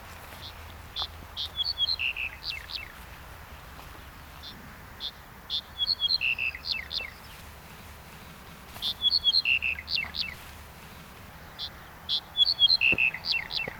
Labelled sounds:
Black-headed Bunting (Emberiza melanocephala)
- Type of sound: song
- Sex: male
- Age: adult
- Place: Arrondissement de Saint-Jean-de-Maurienne (near Val-Cenis), Savoie, Auvergne-Rhône-Alpes, France
- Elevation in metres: 1300
- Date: 2022-07-14 08:30